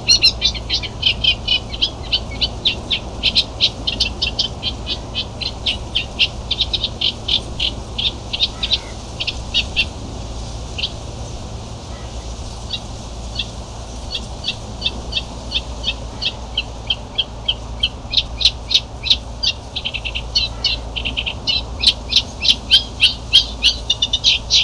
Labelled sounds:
Eurasian Reed Warbler (Acrocephalus scirpaceus)